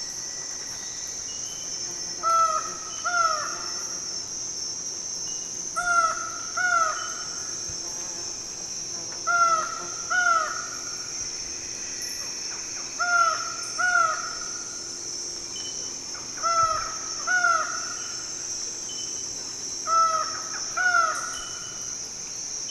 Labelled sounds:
Lined Forest Falcon (Micrastur gilvicollis)